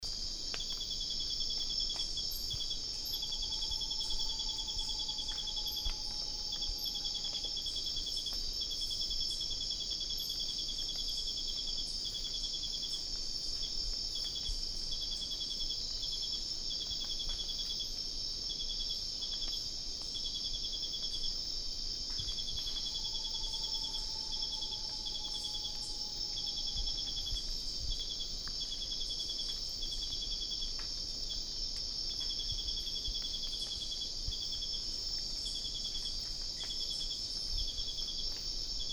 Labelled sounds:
Foothill Screech Owl (Megascops roraimae)
- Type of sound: song
- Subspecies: napensis
- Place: Nuevo Mundo, Resguardo Indígena Jardín de la Sierra, Orito, Putumayo, Colombia
- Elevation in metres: 950
- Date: 2016-05-23 19:30
- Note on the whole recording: Not the first records for Colombia as this species is been already found, several years ago in the country. A paper is in preparation by several authors